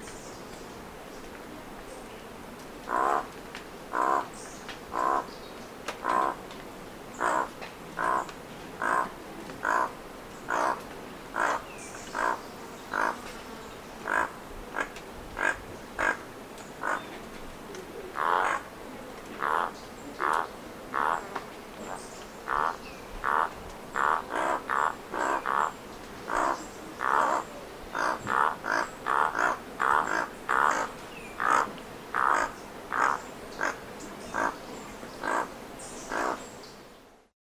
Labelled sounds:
White-throated Toucanet (Aulacorhynchus albivitta)